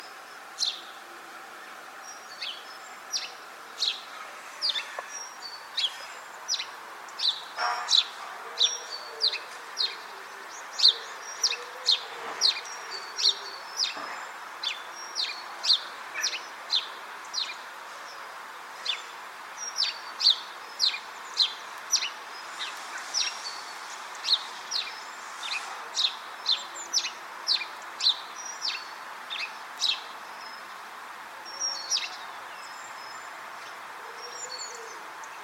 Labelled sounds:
House Sparrow (Passer domesticus)
- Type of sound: call
- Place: Brederolaan, Eindhoven, Noord-Brabant, Netherlands
- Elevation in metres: 20
- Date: 2022-12-23 09:36